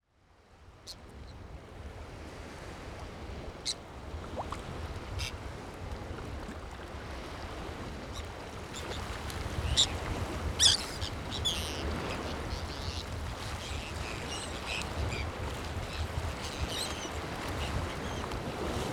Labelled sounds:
Cabot's Tern (Thalasseus acuflavidus)
- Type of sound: call, flight call
- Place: Sisal, Hunucmá, Yucatán, Mexico
- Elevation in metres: 0
- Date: 2017-02-09 10:30
- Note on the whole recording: Recorder Zoom H4n Pro and Shotgun AudioTechnica AT-8020 El primer reclamo o llamado que se escucha es utilizado para dar la señal de zambullirse a la parvada., empiezan a rodear un área predeterminada donde se encuentra un cardumen de peces pequeños, las gaviotas se van turnando para zambullirse y los segundos llamados que se escuchan son para generar este intercambio de turno. Cabe mencionar que rodean por completo el cardumen y que los llamados no son solo especificos para una especie ya que en ese momento de acción conviven Leucophaeus atricilla y también Thalasseus sandvicensis. El comportamiento del cardumen es un movimiento semi-circular donde una gran cantidad de ellos emergen con saltos cortos